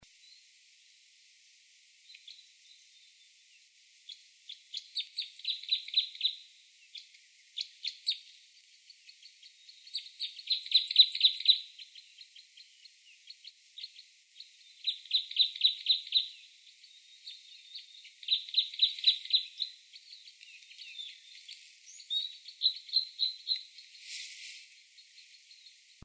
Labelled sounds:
Red Crossbill (Loxia curvirostra)
- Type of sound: song
- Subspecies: curvirostra
- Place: Harwood Forest, Northumberland, United Kingdom
- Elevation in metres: 283
- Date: 2012-02-03 10:00